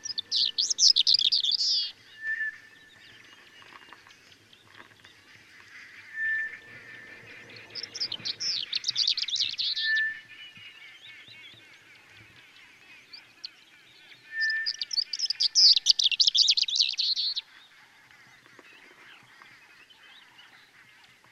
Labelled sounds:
Fawn-colored Lark (Calendulauda africanoides)
- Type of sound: song